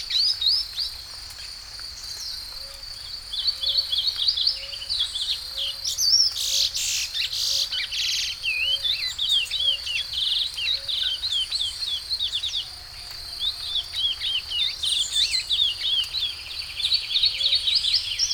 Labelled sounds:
Chestnut-bellied Seed Finch (Sporophila angolensis)